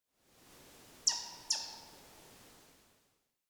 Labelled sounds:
Boreal Owl (Aegolius funereus)
- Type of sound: call
- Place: Escouloubre, Aude, Occitanie, France
- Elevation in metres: 1700
- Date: 2024-02-18 03:10